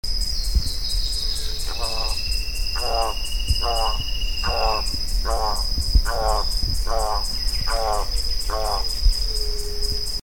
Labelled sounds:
Spot-billed Toucanet (Selenidera maculirostris)
- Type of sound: call
- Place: PROCOSARA, PN San Rafael, Paraguay
- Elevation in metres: 300
- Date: 2007-03-24